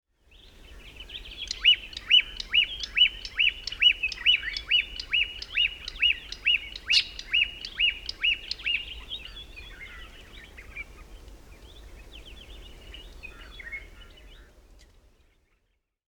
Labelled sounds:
Black-backed Puffback (Dryoscopus cubla)
- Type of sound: song
- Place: Makhado Local Municipality (near Louis Trichardt), Vhembe District Municipality, Limpopo, South Africa
- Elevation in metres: 1100
- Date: 2023-09-02 08:00